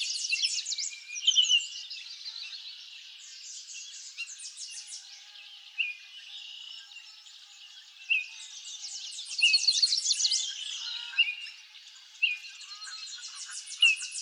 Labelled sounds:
Baltimore Oriole (Icterus galbula)
- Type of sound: subsong